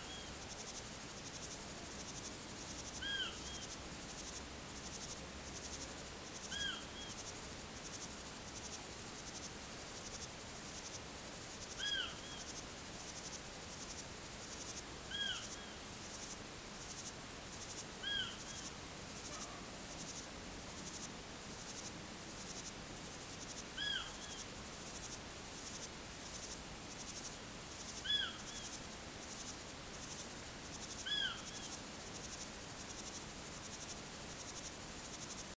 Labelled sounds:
Eurasian Scops Owl (Otus scops)
- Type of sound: alarm call